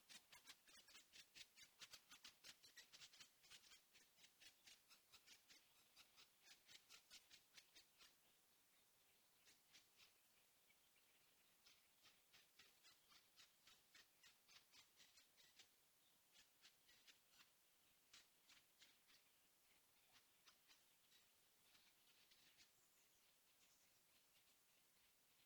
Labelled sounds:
Eurasian Reed Warbler (Acrocephalus scirpaceus)
- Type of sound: song